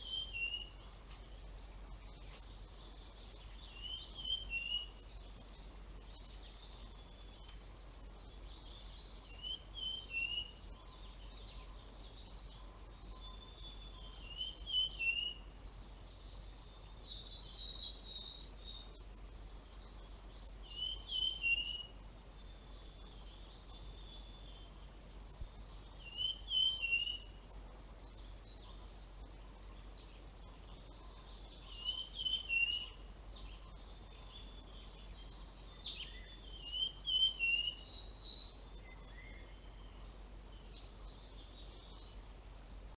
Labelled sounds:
White-gorgeted Flycatcher (Anthipes monileger)
- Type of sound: song